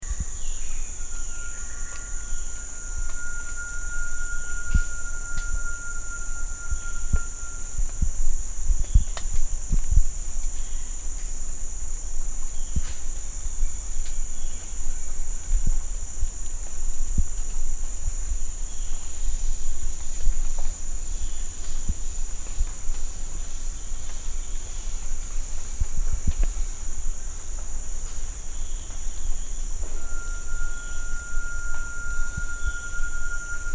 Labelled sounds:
Brazilian Tinamou (Crypturellus strigulosus)
- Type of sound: song
- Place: Fazenda Marandu, Juína, Mato Grosso, Brazil
- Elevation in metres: 320
- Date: 2012-01-17 11:08